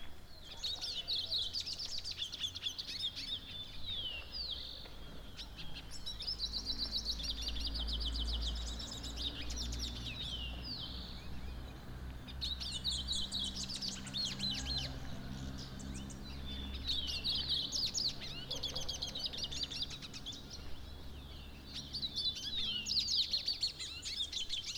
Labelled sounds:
Thick-billed Siskin (Spinus crassirostris)
- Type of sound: song